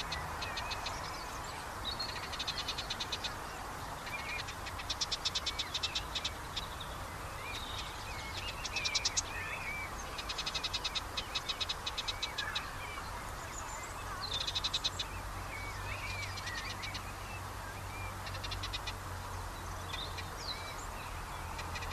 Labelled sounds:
Melodious Warbler (Hippolais polyglotta)
- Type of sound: alarm call